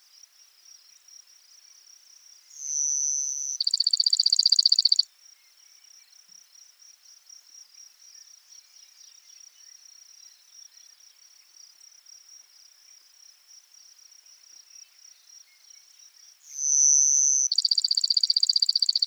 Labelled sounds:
Brewer's Sparrow (Spizella breweri)
- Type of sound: song